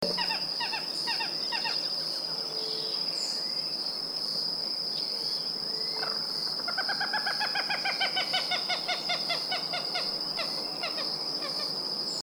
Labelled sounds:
Common Gallinule (Gallinula galeata)
- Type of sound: call
- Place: Piracicaba, São Paulo, Brazil
- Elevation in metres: 500
- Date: 2016-10-27 08:30